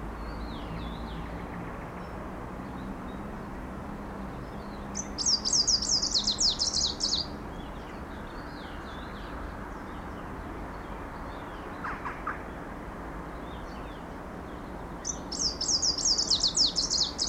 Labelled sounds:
Greenish Warbler (Phylloscopus trochiloides)
- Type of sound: song